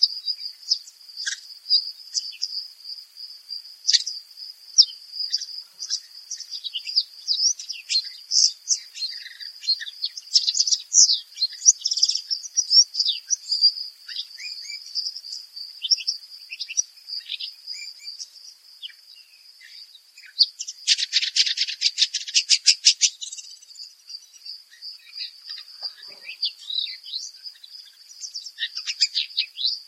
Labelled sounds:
Red-backed Shrike (Lanius collurio)
- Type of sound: song